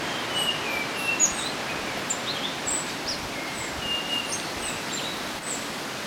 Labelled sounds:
Orange Ground Thrush (Geokichla gurneyi)
- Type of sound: song
- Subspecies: gurneyi
- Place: Amahlathi Local Municipality (near Stutterheim), Amatole, Eastern Cape, South Africa
- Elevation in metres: 950
- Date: 2015-06-28 10:00
- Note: Song given from canopy of indigenous forest in response to playback. The habitat was a steep incised valley near a small waterfall. Weather incredibly windy on the day